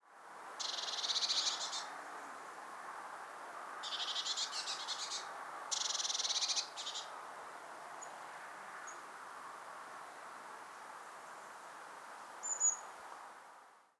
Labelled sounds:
Eurasian Blue Tit (Cyanistes caeruleus)
- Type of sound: alarm call, call
- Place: Labarthe-Bleys, Tarn, Occitanie, France
- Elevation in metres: 170
- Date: 2016-12-18 17:15